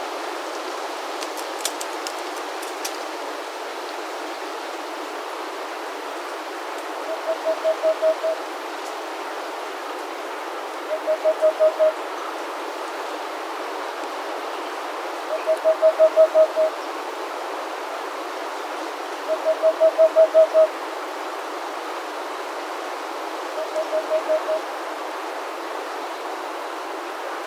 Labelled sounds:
Whiskered Screech Owl (Megascops trichopsis)